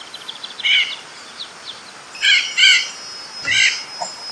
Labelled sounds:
Red-shouldered Macaw (Diopsittaca nobilis)
- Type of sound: song
- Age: adult
- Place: Firminópolis, Goiás, Brazil
- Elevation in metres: 600
- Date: 2022-03-18 8:00